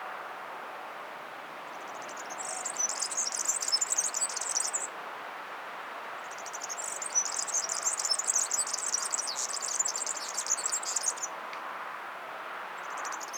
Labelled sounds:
European Serin (Serinus serinus)
- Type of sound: song